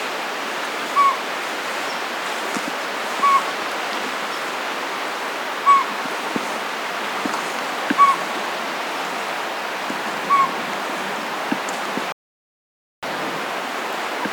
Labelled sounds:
Northern Pygmy Owl (Glaucidium californicum)
- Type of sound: alarm call, call
- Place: Glenn Campground, San Gabriel Mountains, Los Angeles County, California, United States
- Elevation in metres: 650
- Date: 2019-12-06 15:54